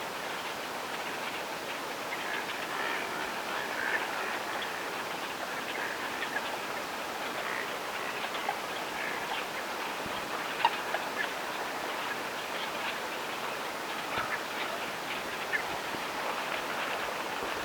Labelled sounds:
Neotropic Cormorant (Nannopterum brasilianum)
- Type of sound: call
- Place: Lake Patagonia, Santa Cruz County, Arizona, United States
- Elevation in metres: 1200
- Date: 2018-03-01 18:10